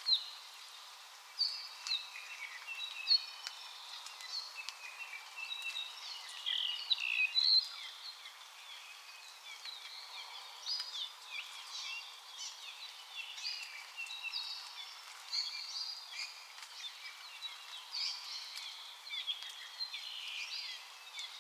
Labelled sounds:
Apapane (Himatione sanguinea)
- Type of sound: call